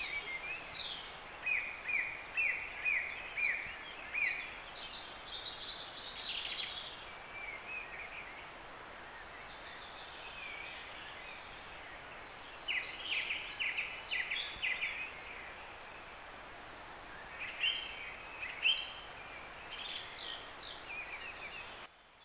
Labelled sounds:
Song Thrush (Turdus philomelos)
- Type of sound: song